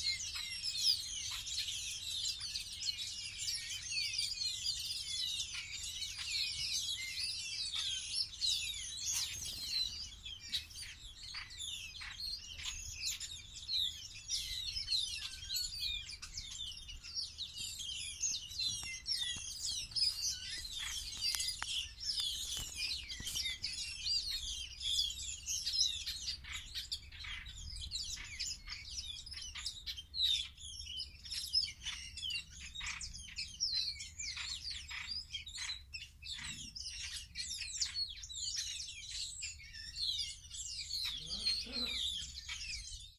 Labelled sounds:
Greyish Baywing (Agelaioides badius)
- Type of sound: song